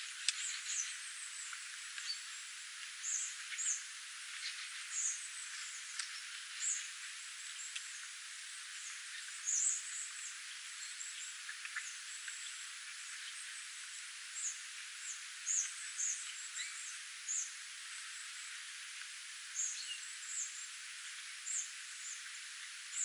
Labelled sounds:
Hawfinch (Coccothraustes coccothraustes)
- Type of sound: call